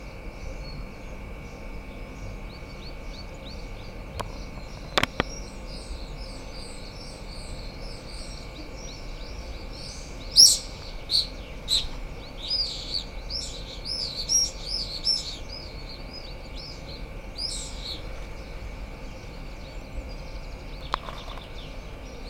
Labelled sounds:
Pallid Swift (Apus pallidus)
- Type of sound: call, flight call
- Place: Jubilee Hotel, Troodos, Cyprus
- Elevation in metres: 1700
- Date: 2018-05-29 05:00